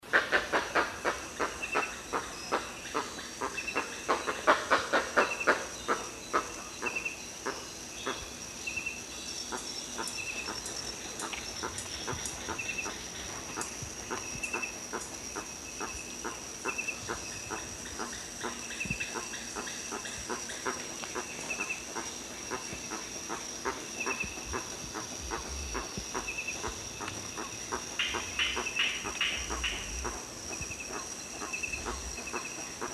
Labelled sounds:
Rusty-margined Guan (Penelope superciliaris)
- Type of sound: alarm call, call
- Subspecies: alagoensis
- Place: Estação Ecológica de Murici, Murici, Alagoas, Brazil
- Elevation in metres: 540
- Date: 2007-04-17 17:00
- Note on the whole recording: DCB 576-16